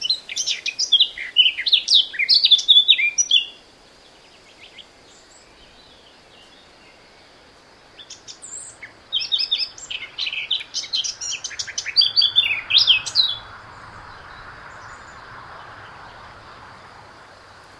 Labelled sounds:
Eurasian Blackcap (Sylvia atricapilla)
- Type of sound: song